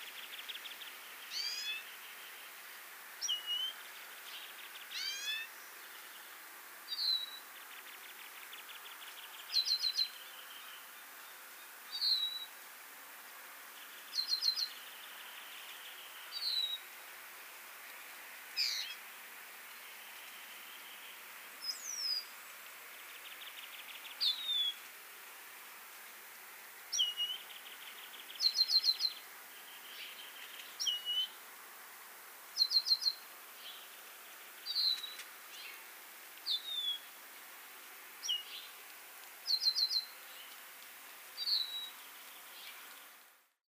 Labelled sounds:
Lesser Goldfinch (Spinus psaltria)
- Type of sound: call